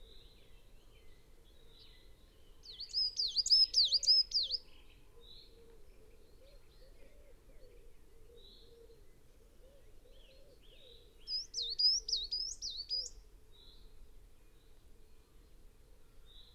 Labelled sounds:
Coal Tit (Periparus ater)
- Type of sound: call
- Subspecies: britannicus
- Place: Ryedale District, (near West Lutton), North Yorkshire, England, United Kingdom
- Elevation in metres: 100
- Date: 2019-04-13 06:12